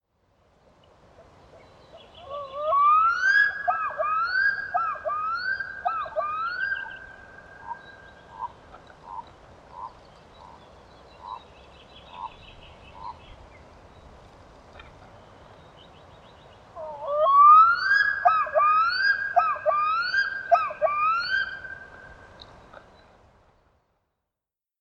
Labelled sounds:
Black-throated Loon (Gavia arctica)
- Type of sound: song
- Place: Malå Municipality, Västerbottens län, Sweden
- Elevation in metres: 380
- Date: 2020-05-25 06:00